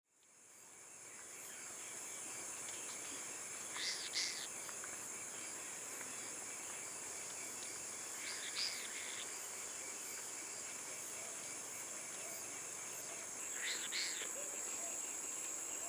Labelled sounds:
Blue-and-white Kingfisher (Todiramphus diops)
- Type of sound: begging call
- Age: juvenile
- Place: Lolobata National Park, Binagara Halmahera, Indonesia
- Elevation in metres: 190
- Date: 2015-01-02 16:22